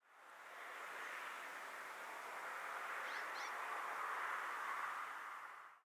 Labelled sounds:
Fieldfare (Turdus pilaris)
- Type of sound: nocturnal flight call
- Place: Kabeltromlebakken, Grenen, Skagen, Fredrikshavn Kommune, Denmark
- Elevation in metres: 0
- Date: 2020-10-11 23:42
- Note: Recorded with Olympus LS-P4 and Primo EM-172 microphones Filters used : High-pass filter 2000 Hz -12dB, Fade in, Fade out, Amplify +12dB